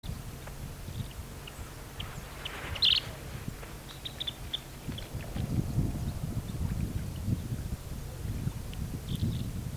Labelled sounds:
Curlew Sandpiper (Calidris ferruginea)
- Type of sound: call
- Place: Kazaly District, Kyzylorda Province, Kazakhstan
- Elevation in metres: 90
- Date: 2014-05-16 05:00